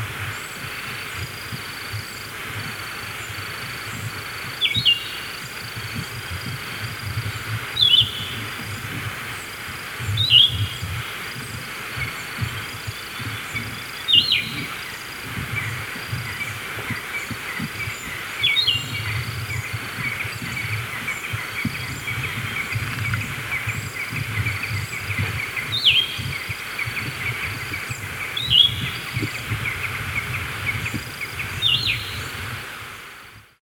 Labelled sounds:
Andean Solitaire (Myadestes ralloides)
- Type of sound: song